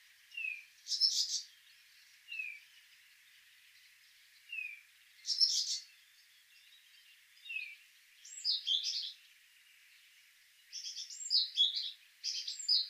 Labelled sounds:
Blyth's Reed Warbler (Acrocephalus dumetorum)
- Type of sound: song